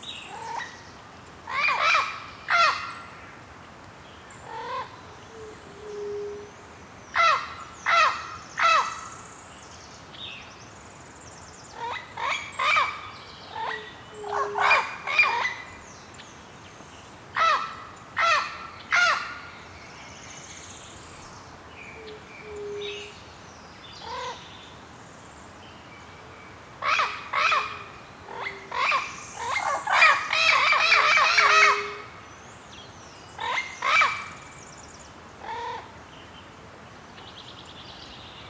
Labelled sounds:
Turquoise-fronted Amazon (Amazona aestiva)
- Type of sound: call